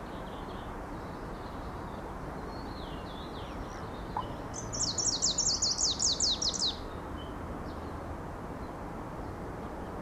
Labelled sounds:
Greenish Warbler (Phylloscopus trochiloides)
- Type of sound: song